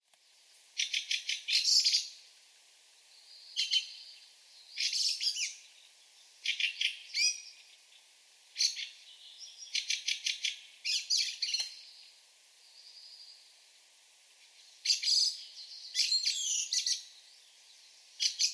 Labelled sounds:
Fieldfare (Turdus pilaris)
- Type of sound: song
- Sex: male
- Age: adult
- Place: Libin, Luxembourg, Wallonie, Belgium
- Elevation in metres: 380
- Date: 2020-06-21 03:30